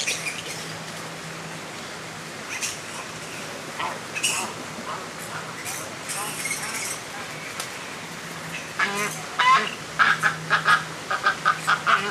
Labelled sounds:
Australian White Ibis (Threskiornis molucca)
- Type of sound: call